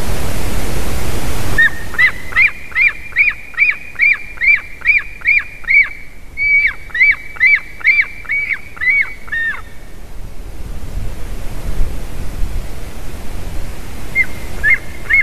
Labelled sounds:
White-tailed Eagle (Haliaeetus albicilla)